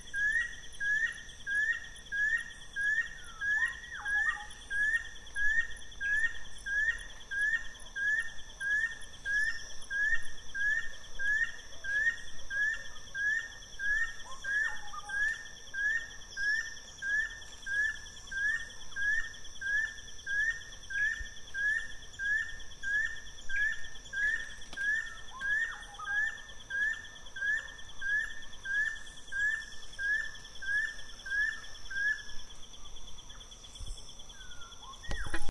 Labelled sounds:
Uniform Crake (Amaurolimnas concolor)